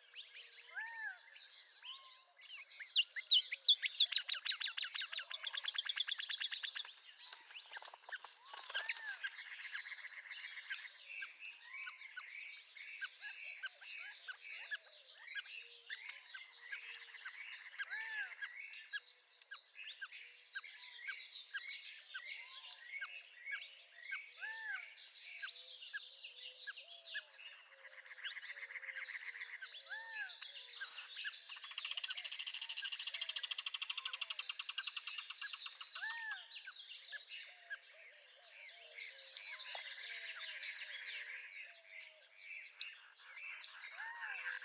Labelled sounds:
Northern Cardinal (Cardinalis cardinalis)